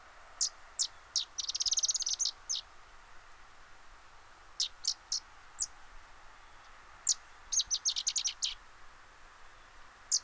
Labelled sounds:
Sedge Wren (Cistothorus stellaris)
- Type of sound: subsong
- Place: Upper Moreland Township (near Bryn Athyn), Montgomery County, Pennsylvania, United States
- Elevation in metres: 80
- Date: 2018-09-20 06:40